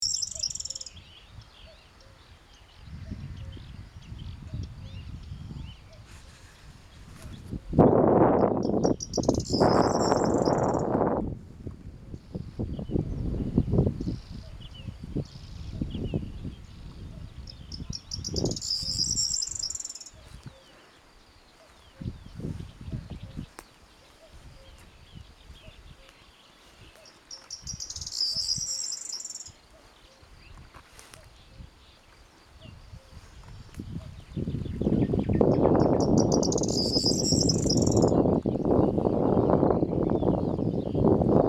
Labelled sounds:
Corn Bunting (Emberiza calandra)
- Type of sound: song
- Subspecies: calandra
- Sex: male
- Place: Toky, Pidvolochys'kyi district, Ternopil's'ka oblast, Ukraine
- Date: 2020-05-17 12:01